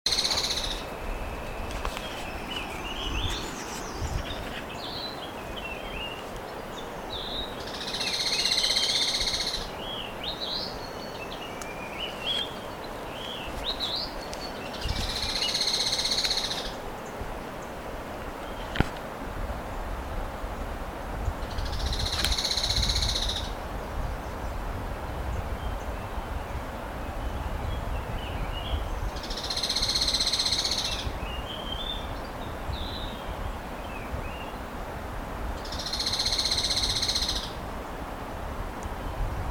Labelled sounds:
Striped Treehunter (Thripadectes holostictus)
- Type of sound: song
- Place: Reserva Natural Mesenia - Paramillo, Colombia
- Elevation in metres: 2300
- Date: 2012-02-12 09:20